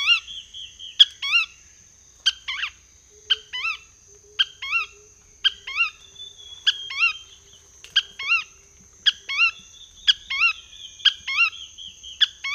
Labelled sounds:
Ruddy Spinetail (Synallaxis rutilans)
- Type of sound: song